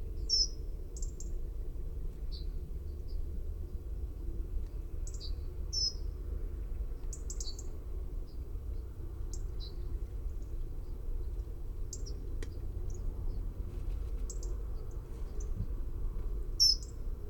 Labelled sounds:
Dunnock (Prunella modularis)
- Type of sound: call